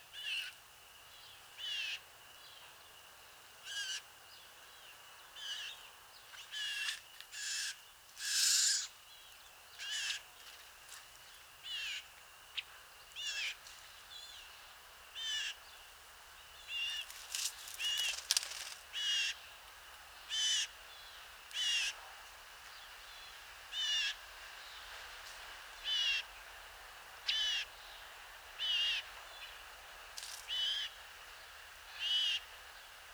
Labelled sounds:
Hepatic Tanager (Piranga hepatica)
- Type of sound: begging call